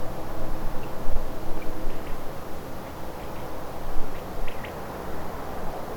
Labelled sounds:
Common Quail (Coturnix coturnix)
- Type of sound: nocturnal flight call
- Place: Great Britain Clevedon, North Somerset, England, United Kingdom
- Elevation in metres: 10
- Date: 2020-05-26 02:30
- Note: recording not modified